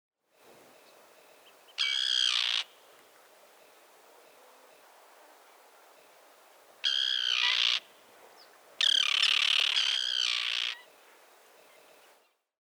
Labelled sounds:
Common Tern (Sterna hirundo)
- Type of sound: Call
- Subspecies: hirundo
- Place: Zhelturanga, Taukum Desert, Kazakhstan
- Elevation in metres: 360
- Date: 2013-07-21 12:00